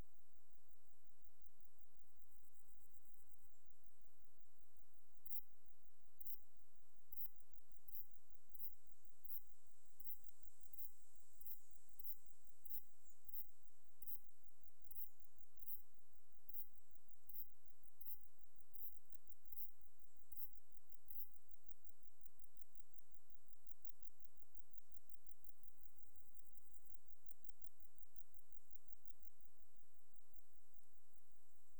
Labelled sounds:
Ephippiger diurnus
- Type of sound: calling song